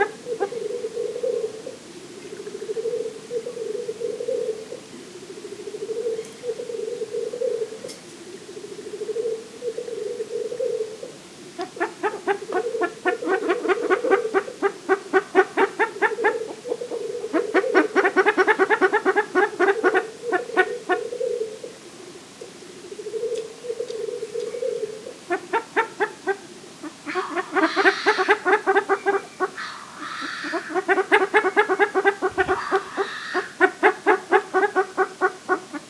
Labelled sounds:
Black Grouse (Lyrurus tetrix)
- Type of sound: song